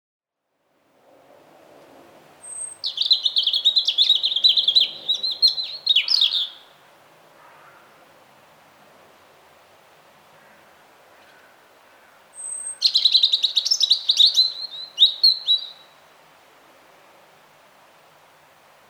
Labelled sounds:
European Robin (Erithacus rubecula)
- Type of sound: song
- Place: Espoo, Helsinki, Uusimaa, Finland
- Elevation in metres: 20
- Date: 2014-06-28 18:00